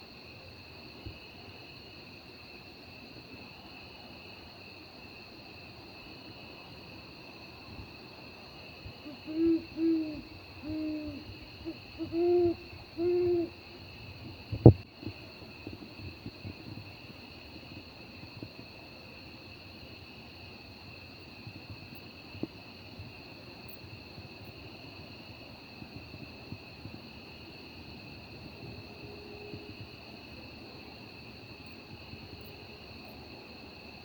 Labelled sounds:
Great Horned Owl (Bubo virginianus)
- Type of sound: song